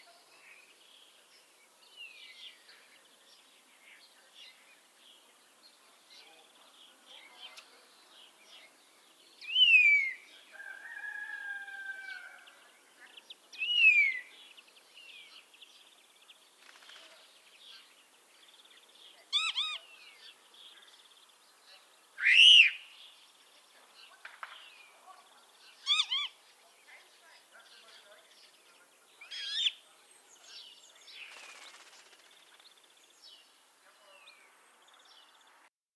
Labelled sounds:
Common Starling (Sturnus vulgaris)